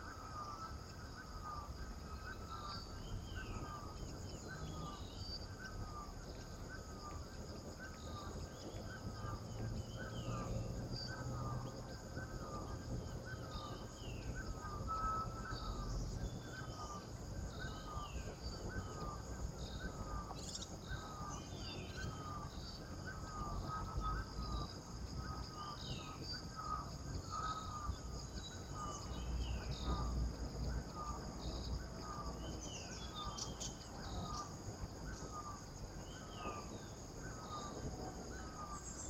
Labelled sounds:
Black-chinned Yuhina (Yuhina nigrimenta)
- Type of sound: call
- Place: Tashiding, West Sikkim, India
- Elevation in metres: 1400
- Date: 2017-05-27 11:50